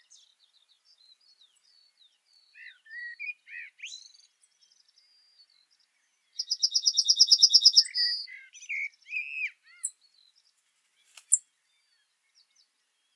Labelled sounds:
Yellowhammer (Emberiza citrinella)
- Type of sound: song